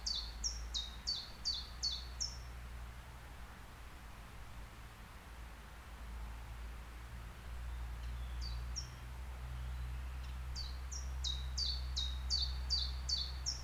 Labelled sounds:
Common Chiffchaff (Phylloscopus collybita)